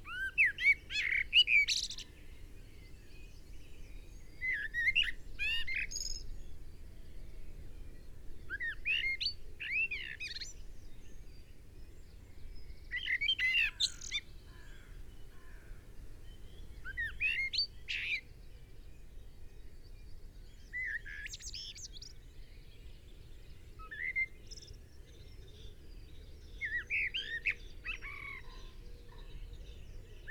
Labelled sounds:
Common Blackbird (Turdus merula)
- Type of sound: song